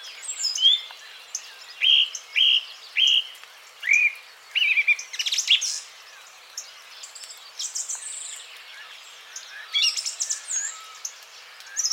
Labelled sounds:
Song Thrush (Turdus philomelos)
- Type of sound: song